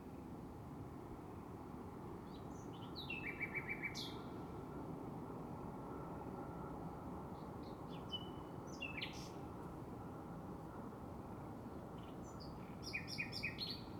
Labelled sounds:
Common Nightingale (Luscinia megarhynchos)
- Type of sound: song